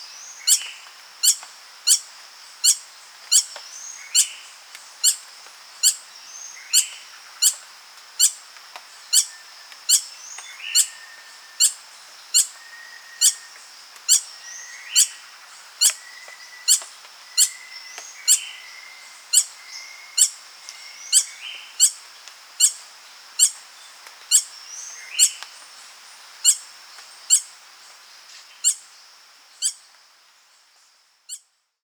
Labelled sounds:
Green Hermit (Phaethornis guy)
- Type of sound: call